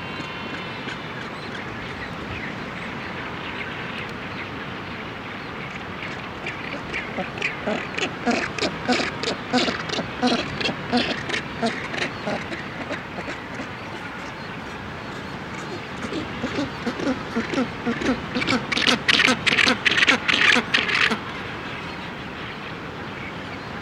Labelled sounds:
Southern Rockhopper Penguin (Eudyptes chrysocome)
- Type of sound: song